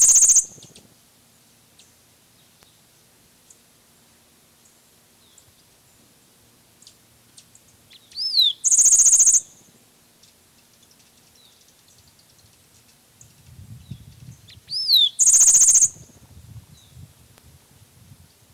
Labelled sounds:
Collared Towhee (Pipilo ocai)
- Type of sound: song